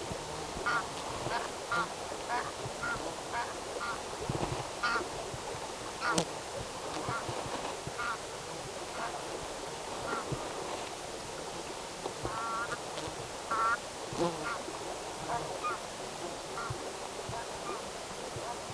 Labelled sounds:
Pink-footed Goose (Anser brachyrhynchus)
- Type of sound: flight call